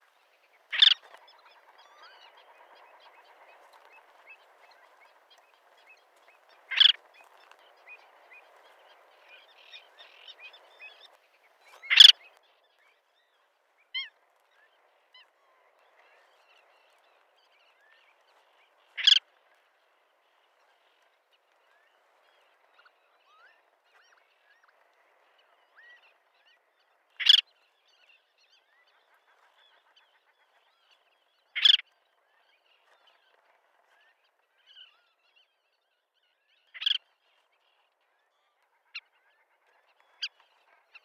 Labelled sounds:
Collared Pratincole (Glareola pratincola)
- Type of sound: alarm call
- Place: Letea, Comuna C. A. Rosetti, Județul Tulcea, Romania
- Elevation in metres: 0
- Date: 2014-05-08 14:30